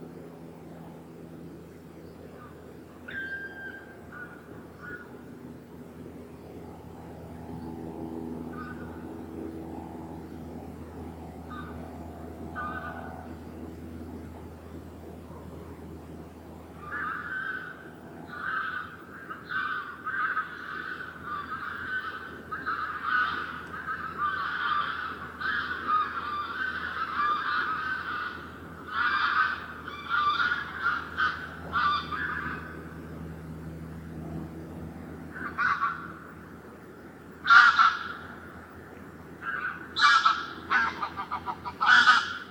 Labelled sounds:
Greylag Goose (Anser anser)
- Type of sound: flight call
- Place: Augsburg, Siebentischwald, east of past Behringer Hof, Germany
- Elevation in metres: 500
- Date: 2017-08-15 09:30